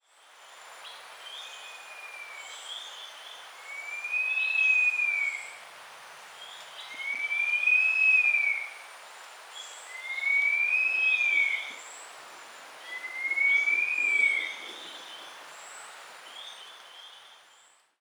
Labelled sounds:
Crested Partridge (Rollulus rouloul)
- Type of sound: song
- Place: Panti Bird Sanctuary, Johor, Malaysia
- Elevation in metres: 10
- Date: 2019-06-29 14:30